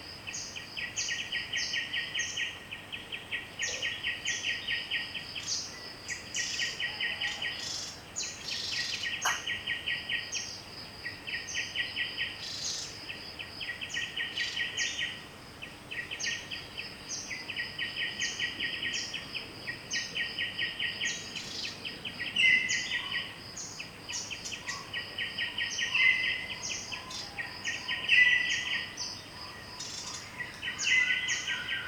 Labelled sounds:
Pin-striped Tit-Babbler (Mixornis gularis)
- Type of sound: song